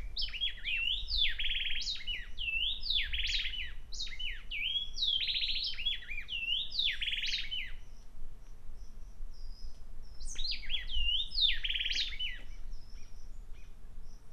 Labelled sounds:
Rufous-breasted Wren (Pheugopedius rutilus)
- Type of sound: song